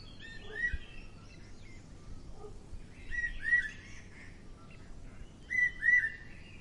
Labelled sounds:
Large Hawk-Cuckoo (Hierococcyx sparverioides)
- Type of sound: song
- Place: Pemayangste, Sikkim, India
- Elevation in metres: 2000
- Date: 2017-04-04 06:40